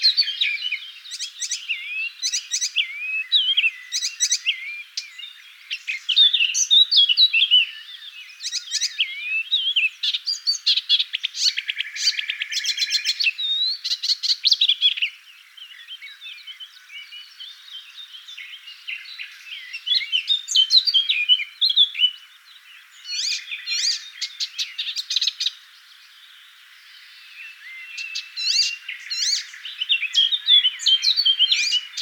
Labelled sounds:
Icterine Warbler (Hippolais icterina)
- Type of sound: song